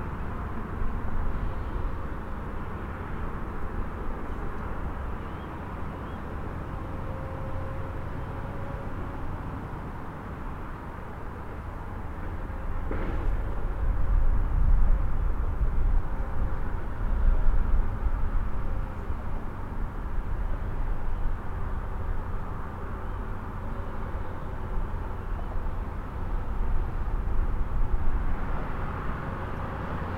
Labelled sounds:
Yellow-crowned Night Heron (Nyctanassa violacea)
- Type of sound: call